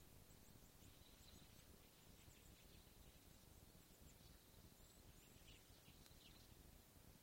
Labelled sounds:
Ethiopian Siskin (Serinus nigriceps)
- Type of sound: call, song
- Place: Lake Chelekleka, Ethiopia
- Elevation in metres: 1900
- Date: 2013-08-06 18:00